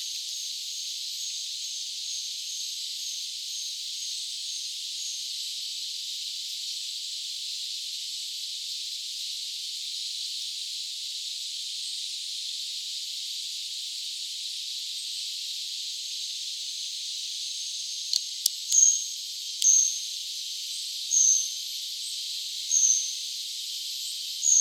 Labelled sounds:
Blue-eared Kingfisher (Alcedo meninting)